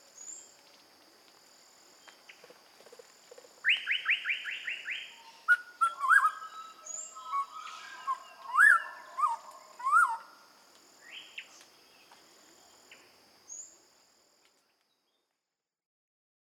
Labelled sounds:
Hooded Pitohui (Pitohui dichrous)